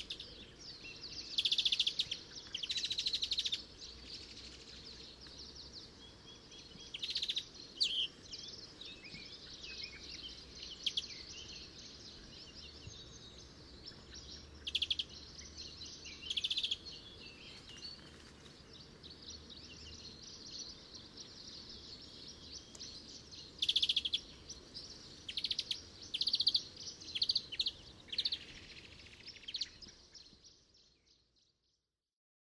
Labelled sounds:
European Greenfinch (Chloris chloris)
- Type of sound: song